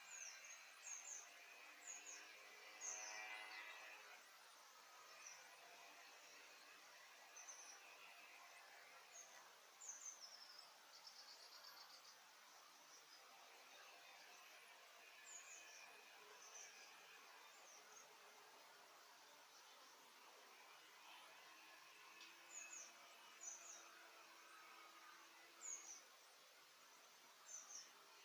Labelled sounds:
Eurasian Blue Tit (Cyanistes caeruleus)
- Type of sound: call
- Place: Marseille, Bouches-du-Rhône, Provence-Alpes-Côte d'Azur, France
- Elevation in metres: 110
- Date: 2019-06-09 11:54